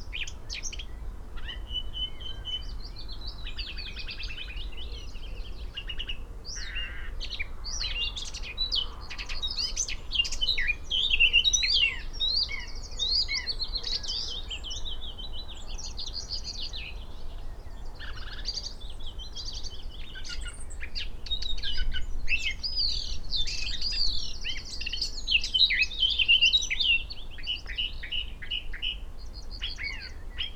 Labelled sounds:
Eurasian Blackcap (Sylvia atricapilla)
- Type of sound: song